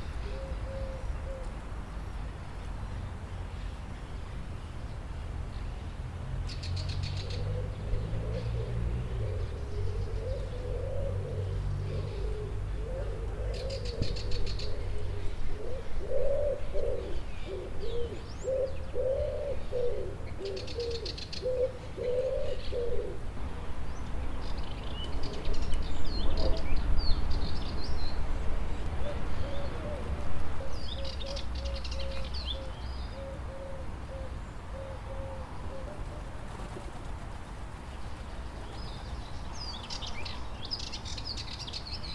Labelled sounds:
Sardinian Warbler (Curruca melanocephala)